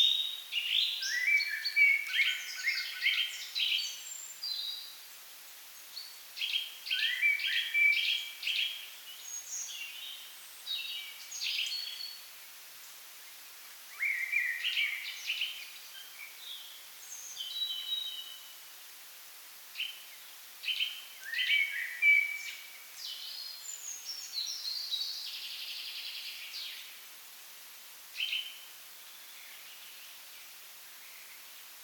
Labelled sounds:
Mistle Thrush (Turdus viscivorus)
- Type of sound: song